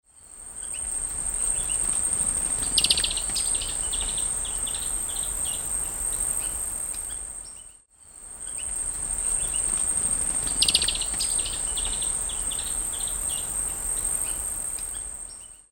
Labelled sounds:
Sapayoa (Sapayoa aenigma)
- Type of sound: call
- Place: Esmeraldas: Playa de Oro, village and vicinity, Río Santiago, Ecuador
- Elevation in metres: 80
- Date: 1997-04-22